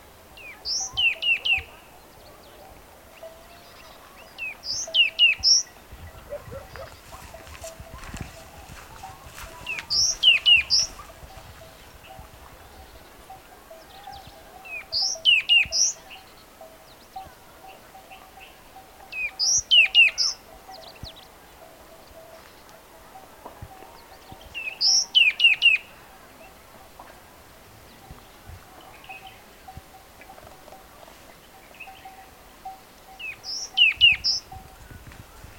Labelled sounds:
White-naped Tit (Machlolophus nuchalis)
- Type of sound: song
- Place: Balachod Nani, Kutch, Gujarat, India
- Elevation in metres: 130
- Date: 2012-02-17 17:15
- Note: Two excited birds in treetops. Phot Mahadew Forest